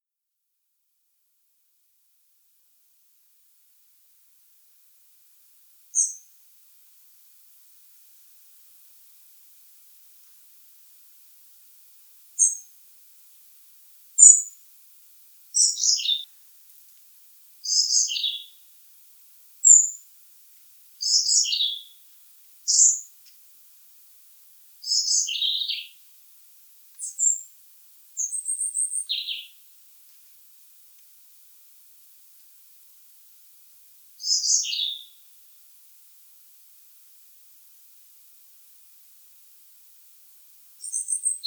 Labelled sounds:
European Robin (Erithacus rubecula)
- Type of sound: song
- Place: Arnhem, Arnhem, Gelderland, Netherlands
- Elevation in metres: 10
- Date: 2019-11-26 04:55